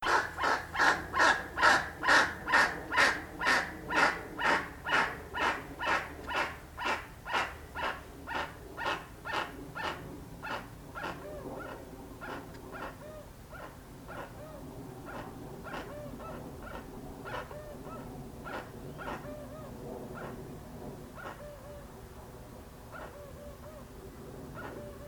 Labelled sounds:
Dusky-legged Guan (Penelope obscura)
- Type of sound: call, song
- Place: Doutor Pedrinho, Doutor Pedrinho, Santa Catarina, Brazil
- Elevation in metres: 500
- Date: 2015-06-19 10:33